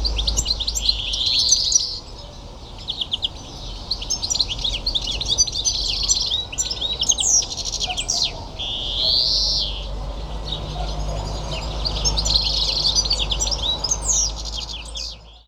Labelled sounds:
European Goldfinch (Carduelis carduelis)
- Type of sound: song